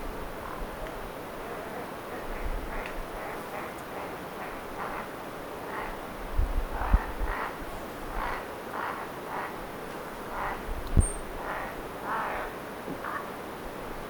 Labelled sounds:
Large-billed Crow (Corvus macrorhynchos)
- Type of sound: call